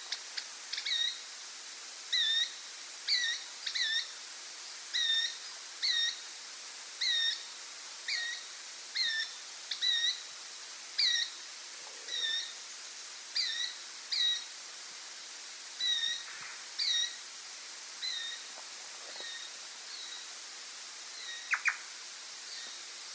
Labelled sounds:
White-lored Spinetail (Synallaxis albilora)
- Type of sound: call